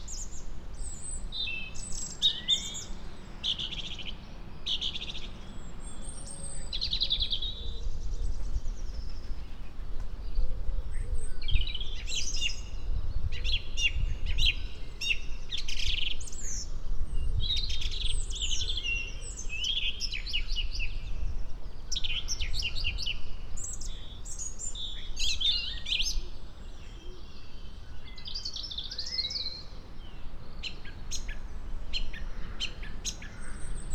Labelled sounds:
European Robin (Erithacus rubecula)
- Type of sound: song